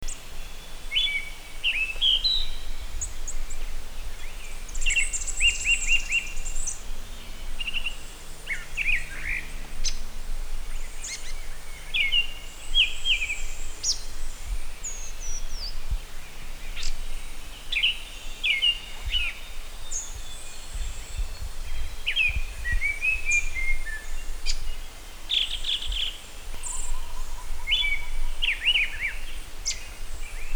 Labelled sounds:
Rufous-collared Thrush (Turdus rufitorques)
- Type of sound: song
- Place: Fuentes Georginas, Quetzaltenango, Guatemala
- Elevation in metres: 2300
- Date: 1991-04-11 07:00